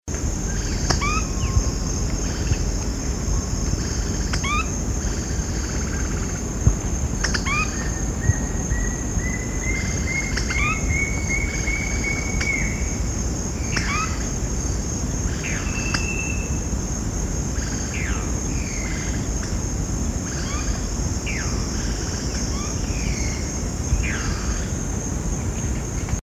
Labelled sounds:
Ruddy Spinetail (Synallaxis rutilans)
- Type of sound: song
- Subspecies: caquetensis
- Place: Sucumbíos: Garzacocha, Ecuador
- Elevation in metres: 190
- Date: 2007-10-07